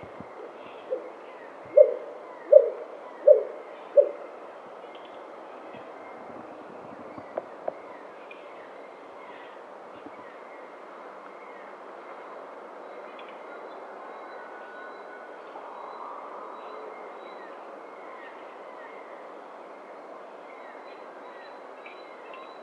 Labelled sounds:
Mottled Owl (Strix virgata)